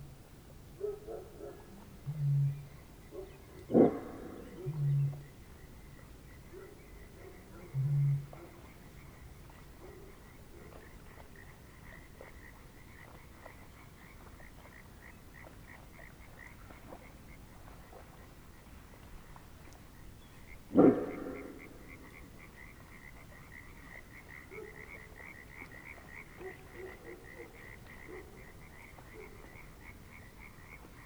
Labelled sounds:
Eurasian Bittern (Botaurus stellaris)
- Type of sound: song